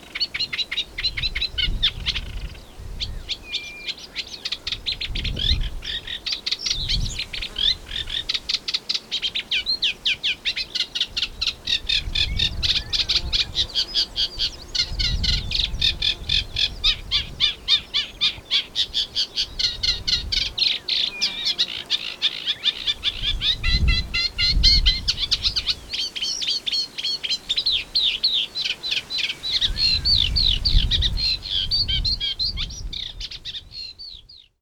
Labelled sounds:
Eurasian Reed Warbler (Acrocephalus scirpaceus)
- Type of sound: song